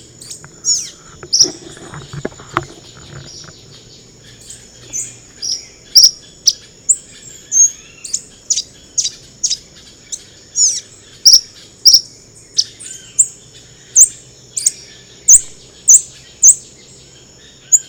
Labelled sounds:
Scaly-breasted Hummingbird (Phaeochroa cuvierii)
- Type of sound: song